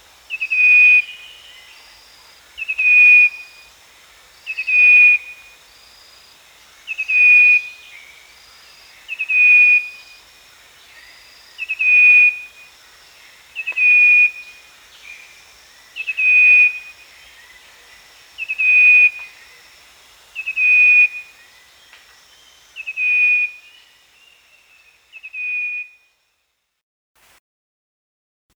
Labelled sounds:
Striped Wren-Babbler (Kenopia striata)
- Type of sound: song